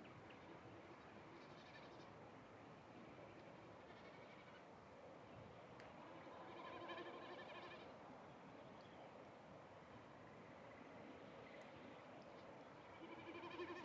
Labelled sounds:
Common Snipe (Gallinago gallinago)
- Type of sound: Flight courtship